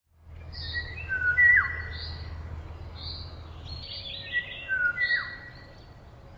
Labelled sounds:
Eurasian Golden Oriole (Oriolus oriolus)
- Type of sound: song
- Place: Berlin, Berlin, Germany
- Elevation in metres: 70
- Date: 2014-05-10 00:00